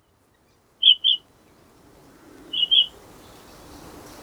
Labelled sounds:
Sooty-headed Bulbul (Pycnonotus aurigaster)
- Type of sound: call
- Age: adult
- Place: Talat Khwan (near Nonthaburi), Mueang Nonthaburi District, Nonthaburi, Thailand
- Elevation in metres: 0
- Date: 2023-11-17 12:48